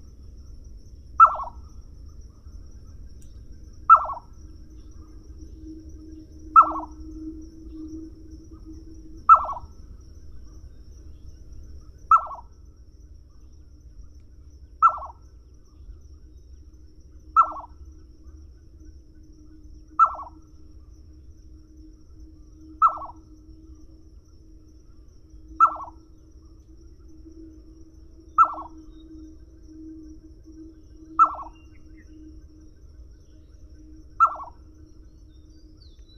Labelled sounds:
Jerdon's Nightjar (Caprimulgus atripennis)
- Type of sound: call